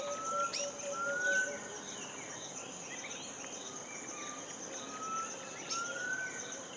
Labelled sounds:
Black Cuckoo (Cuculus clamosus)
- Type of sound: song
- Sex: male
- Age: adult
- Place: Cheringoma, Sofala, Mozambique
- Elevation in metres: 280
- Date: 2019-12-15 12:00
- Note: Bird calling from woodland on the edge of forest in the Coutadas of central Mozambique in summer